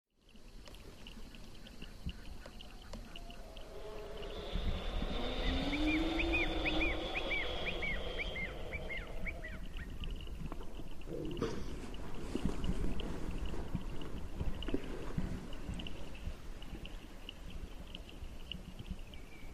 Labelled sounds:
Jameson's Snipe (Gallinago jamesoni)
- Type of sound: display
- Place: Bosque protector Pagaibamba, Chotas, Cajamarca, Peru
- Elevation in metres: 3000
- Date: 2008-08-16 18:48